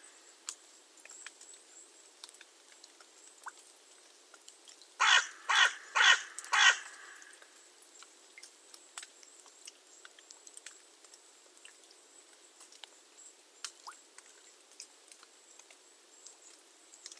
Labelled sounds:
Hooded Crow (Corvus cornix)
- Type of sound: call